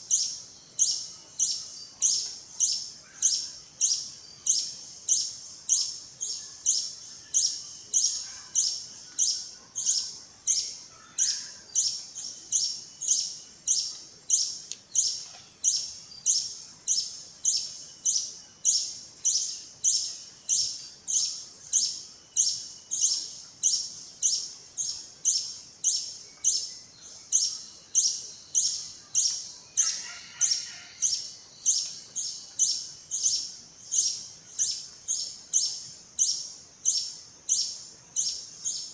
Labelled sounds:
Long-billed Hermit (Phaethornis longirostris)
- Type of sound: song